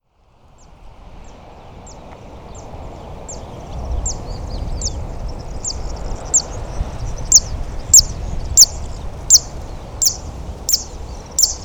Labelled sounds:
Zitting Cisticola (Cisticola juncidis)
- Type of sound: song
- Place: Cassano All’Ionio, Province of Cosenza, Calabria, Italy
- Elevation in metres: 0
- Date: 2022-04-29 18:02